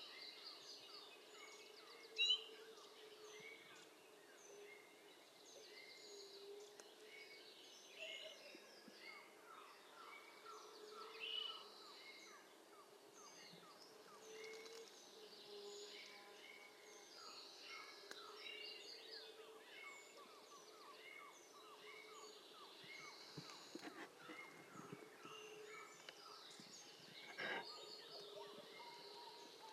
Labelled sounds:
Mountain Trogon (Trogon mexicanus)
- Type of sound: song